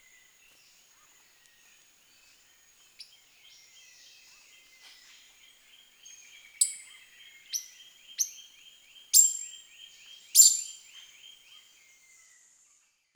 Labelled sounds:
Yellow-olive Flatbill (Tolmomyias sulphurescens)
- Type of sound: song